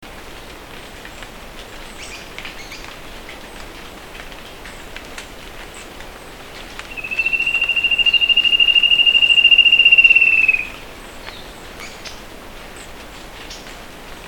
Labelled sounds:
Spot-backed Antshrike (Hypoedaleus guttatus)
- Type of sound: song
- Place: Rancho Pica Pau, Ubatuba, SP, Brazil
- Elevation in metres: 30
- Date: 2010-07-06 07:27